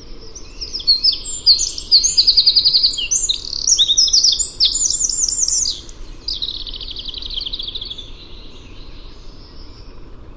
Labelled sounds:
Eurasian Wren (Troglodytes troglodytes)
- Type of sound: song